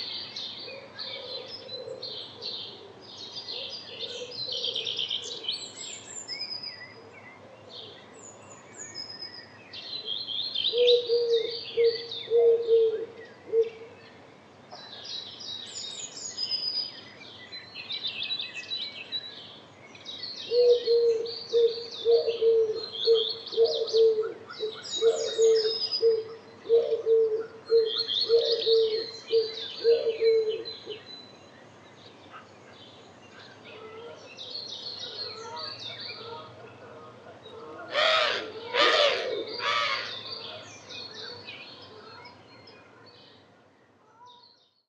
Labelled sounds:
Eurasian Collared Dove (Streptopelia decaocto)
- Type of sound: song